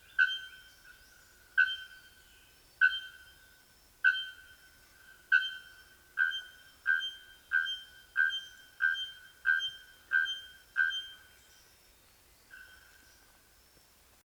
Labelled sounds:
Bare-throated Bellbird (Procnias nudicollis)
- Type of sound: song